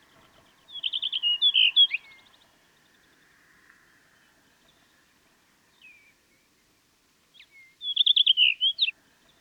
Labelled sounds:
Common Rock Thrush (Monticola saxatilis)
- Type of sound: song
- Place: Arrondissement de Carpentras (near Bédoin), Vaucluse, Provence-Alpes-Côte d'Azur, France
- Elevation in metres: 1800
- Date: 2022-05-16 09:00